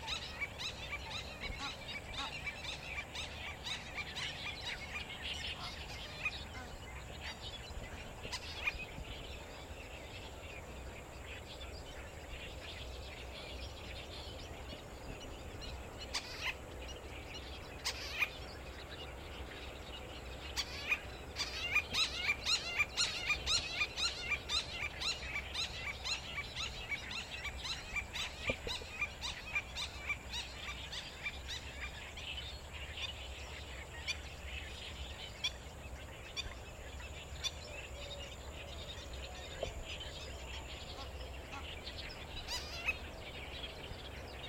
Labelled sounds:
White-tailed Lapwing (Vanellus leucurus)